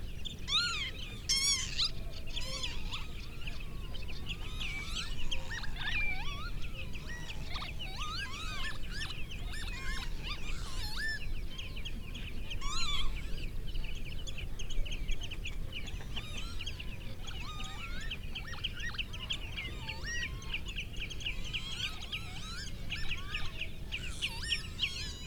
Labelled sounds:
Northern Lapwing (Vanellus vanellus)